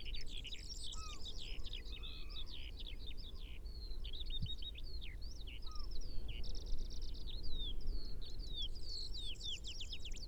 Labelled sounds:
Eurasian Skylark (Alauda arvensis)
- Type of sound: song